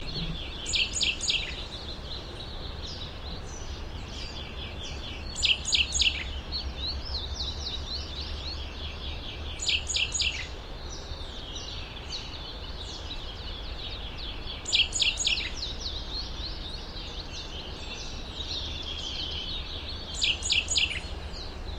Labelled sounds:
Rusty Sparrow (Aimophila rufescens)
- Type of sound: song
- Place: CAmino a los limones Tlayecac Morelos, Mexico
- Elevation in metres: 1400
- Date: 2016-07-13 08:00